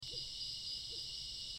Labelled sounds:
Mottled Owl (Strix virgata)
- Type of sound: song
- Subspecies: centralis
- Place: Rancho Tierra Colorada, Mexico
- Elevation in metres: 800
- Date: 2021-11-10 20:00